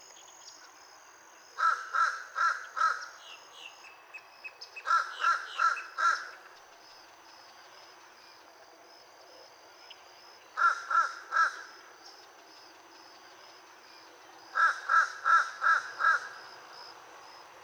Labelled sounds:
Fish Crow (Corvus ossifragus)
- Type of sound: call